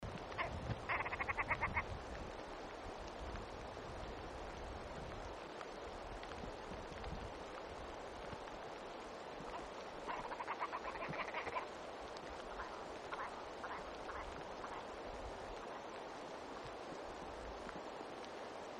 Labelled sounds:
Willow Ptarmigan (Lagopus lagopus)
- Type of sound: call
- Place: Blind Creek, Denali National Park, Alaska, United States
- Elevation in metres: 1061
- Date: 2014-07-19 01:24